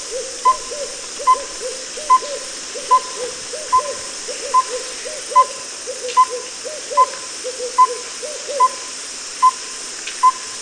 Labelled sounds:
Red-rumped Tinkerbird (Pogoniulus atroflavus)
- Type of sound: song